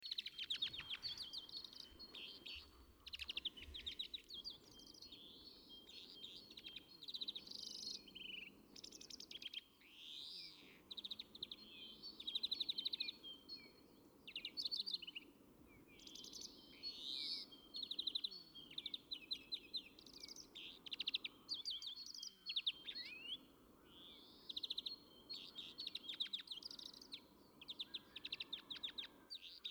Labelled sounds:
European Greenfinch (Chloris chloris)
- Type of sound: song
- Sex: male
- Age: adult
- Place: Stange, Innlandet, Norway
- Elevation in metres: 150
- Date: 2021-02-28 10:16